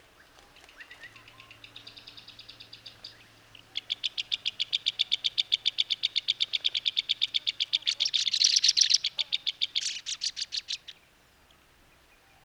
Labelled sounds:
Brown-headed Honeyeater (Melithreptus brevirostris)
- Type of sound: song